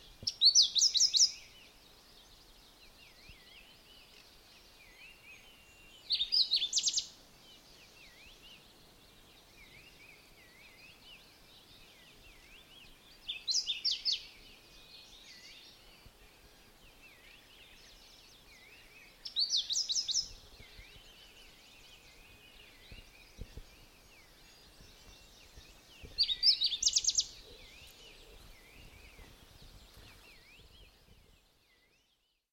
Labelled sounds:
Martens's Warbler (Phylloscopus omeiensis)
- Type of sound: song